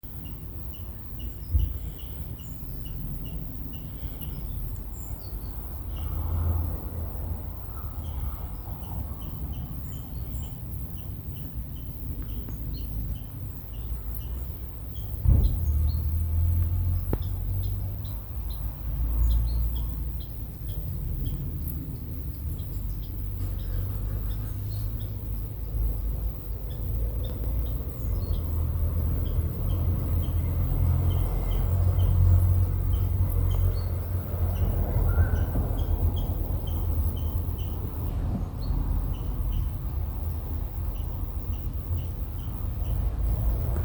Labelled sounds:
Water Rail (Rallus aquaticus)
- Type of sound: call
- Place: Bremen, NSG Ruschdahlmoor, Germany
- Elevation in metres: 10
- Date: 2023-09-11 14:00